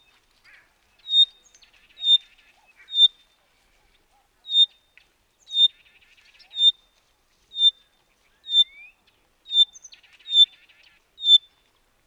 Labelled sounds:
Pygmy Batis (Batis perkeo)